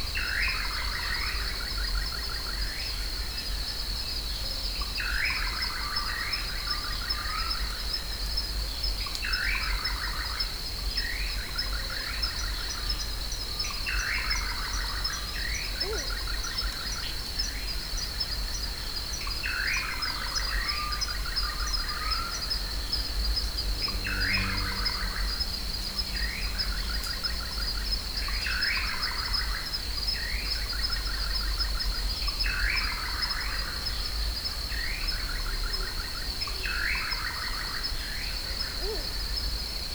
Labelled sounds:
Black-banded Owl (Strix huhula)
- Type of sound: song